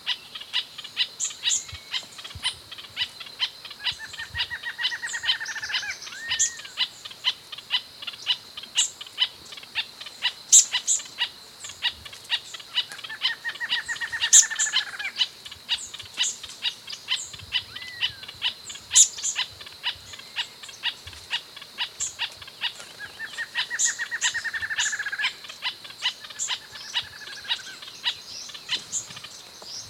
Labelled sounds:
Rufous-capped Spinetail (Synallaxis ruficapilla)
- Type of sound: song